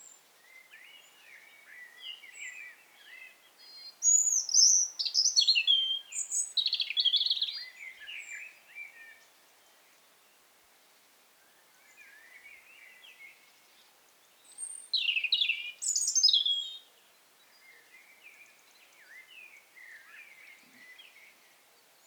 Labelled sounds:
European Robin (Erithacus rubecula)
- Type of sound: song